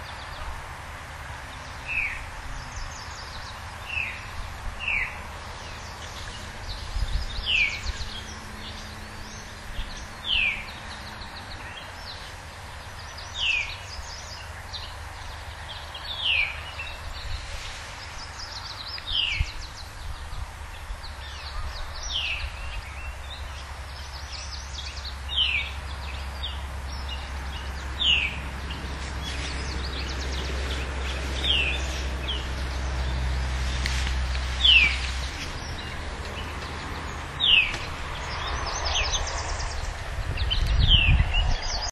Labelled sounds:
Veery (Catharus fuscescens)
- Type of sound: call